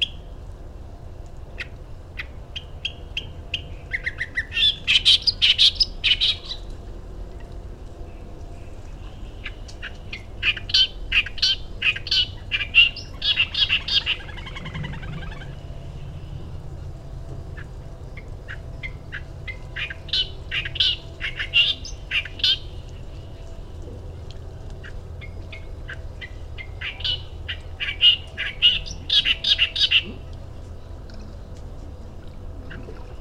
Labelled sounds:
Clamorous Reed Warbler (Acrocephalus stentoreus)
- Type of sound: song